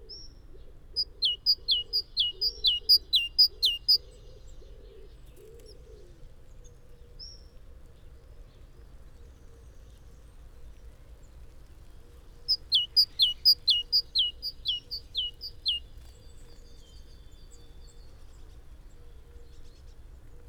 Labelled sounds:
Great Tit (Parus major)